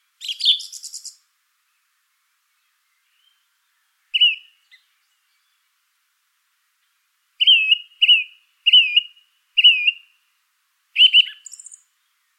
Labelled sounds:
Song Thrush (Turdus philomelos)
- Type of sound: song